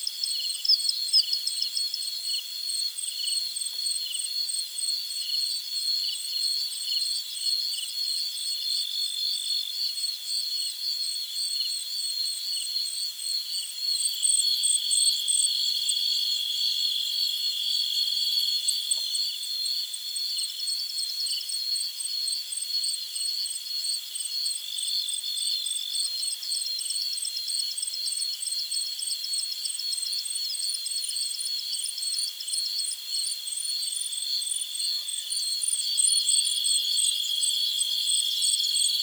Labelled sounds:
Standard-winged Nightjar (Caprimulgus longipennis)